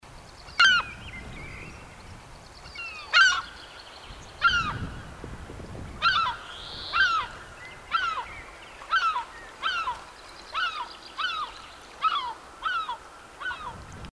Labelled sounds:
European Herring Gull (Larus argentatus)
- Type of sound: call
- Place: Blackness, Falkirk, Scotland, United Kingdom
- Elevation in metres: 0
- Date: 2013-05-12 06:30